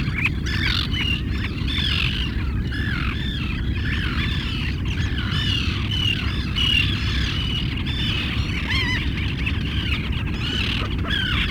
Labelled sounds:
Semipalmated Plover (Charadrius semipalmatus)
- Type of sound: call